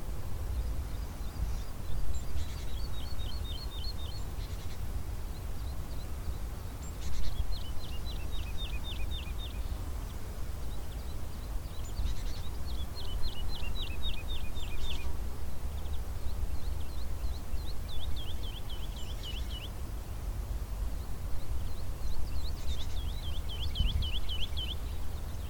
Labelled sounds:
Woodlark (Lullula arborea)
- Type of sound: song